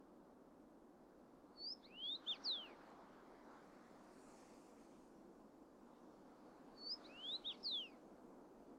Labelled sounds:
Common Rosefinch (Carpodacus erythrinus)
- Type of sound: song
- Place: East Riding of Yorkshire, England, United Kingdom
- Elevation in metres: 5
- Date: 2014-05-28 16:30
- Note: 2cy male